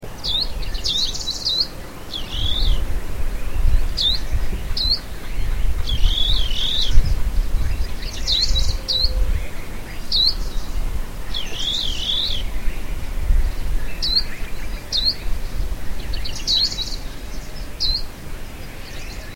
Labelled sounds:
Yemen Serin (Crithagra menachensis)
- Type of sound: call, song
- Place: Dhofar, Tawi Atayr, Oman
- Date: 2011-01-04 15:00
- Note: Yemen Serin calling and singing, although I am not entirely sure about the latter. Bird sitting in a tree over the viewpoint next to the sink hole while a Bonelli's Eagle was flying circles over the sink hole. That's why the Tristram's starling make such a noise